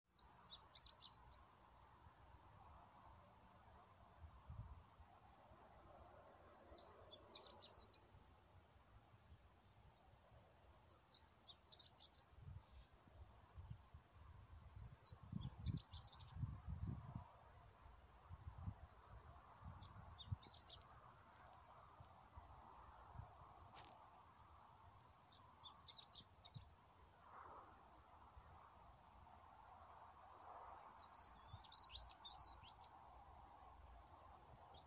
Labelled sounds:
European Stonechat (Saxicola rubicola)
- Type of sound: song
- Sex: male
- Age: adult
- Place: Kupina, Općina Oprisavci, Brodsko-posavska županija, Croatia
- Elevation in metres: 80
- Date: 2020-03-12 13:30
- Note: Three males singing in near proximity